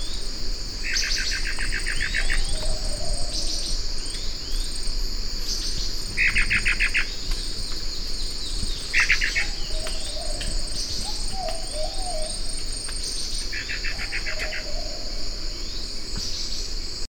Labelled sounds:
Black Antbird (Cercomacroides serva)
- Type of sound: call